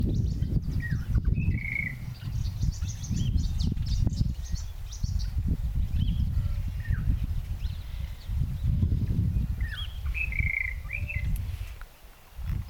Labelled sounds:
Lesser Swamp Warbler (Acrocephalus gracilirostris)
- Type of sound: call
- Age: adult
- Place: Kaalspruit stream near Leeuberg, Bloemfonteiny, Free State, South Africa
- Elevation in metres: 1400
- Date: 2022-09-22 08:30